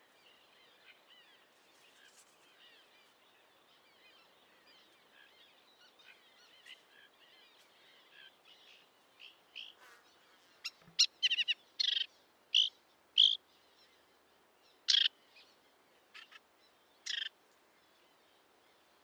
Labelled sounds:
Eurasian Reed Warbler (Acrocephalus scirpaceus)
- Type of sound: subsong